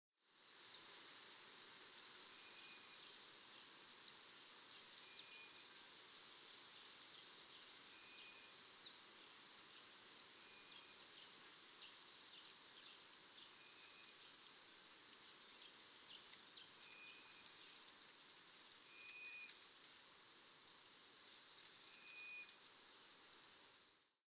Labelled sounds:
African Spotted Creeper (Salpornis salvadori)